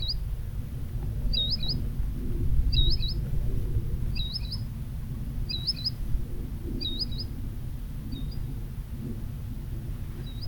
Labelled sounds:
Tawny Pipit (Anthus campestris)
- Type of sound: song
- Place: Vezzano, Autonomous Province of Trento, Trentino-South Tyrol, Italy
- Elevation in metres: 1600
- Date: 2022-06-08 07:55